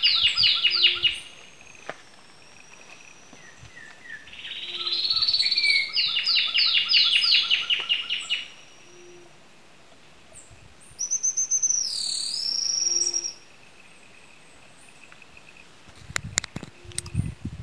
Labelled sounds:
Sepia-brown Wren (Cinnycerthia olivascens)